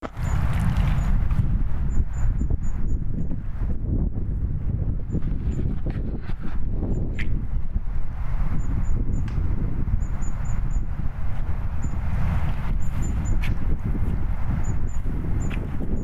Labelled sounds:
Common Firecrest (Regulus ignicapilla)
- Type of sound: call
- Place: Easington, East Riding of Yorkshire, England, United Kingdom
- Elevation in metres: 10
- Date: 2024-01-05 10:30